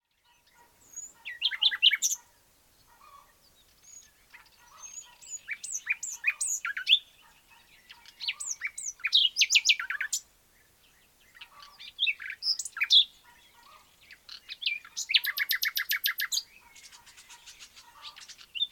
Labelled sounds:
Common Nightingale (Luscinia megarhynchos)
- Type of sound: song
- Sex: male
- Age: adult
- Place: Baix Camp (near L'Aleixar), Tarragona, Catalonia, Spain
- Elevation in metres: 260
- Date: 2022-05-01 10:00